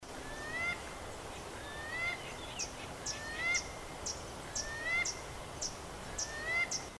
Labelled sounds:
Black-billed Mountain Toucan (Andigena nigrirostris)
- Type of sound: song
- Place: Parque Nacional Natural Chingaza, Cundinamarca, Colombia
- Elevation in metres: 3200
- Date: 2011-12-30 08:00